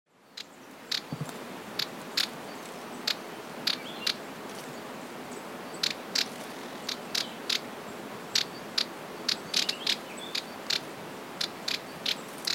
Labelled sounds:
Azara's Spinetail (Synallaxis azarae)
- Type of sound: alarm call
- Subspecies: media
- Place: Parque Nacional Podocarpus, San Francisco, Zamora Chinchipe, Ecuador
- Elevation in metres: 2200
- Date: 2014-12-17 17:30